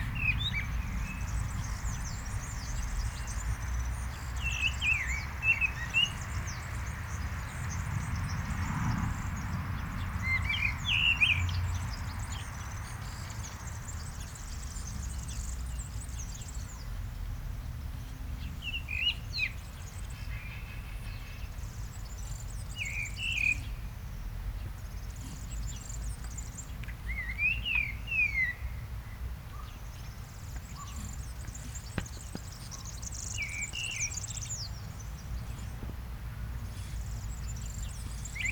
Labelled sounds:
Common Blackbird (Turdus merula)
- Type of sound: song